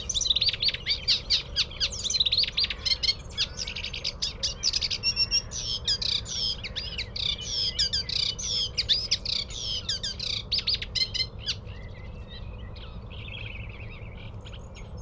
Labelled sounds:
Eurasian Reed Warbler (Acrocephalus scirpaceus)
- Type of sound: song
- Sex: male
- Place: Houghton Regis, Central Bedfordshire, England, United Kingdom
- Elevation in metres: 120
- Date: 2005-05-15 05:45
- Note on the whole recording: Reed warbler song ... Houghton Regis chalk pit ... not filtered ... parabolic ... back ground noise